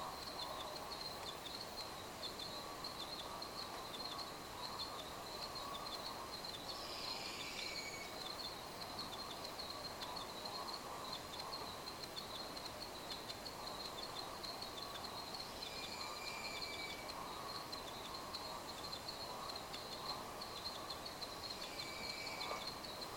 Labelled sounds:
Lesser Sooty Owl (Tyto multipunctata)
- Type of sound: call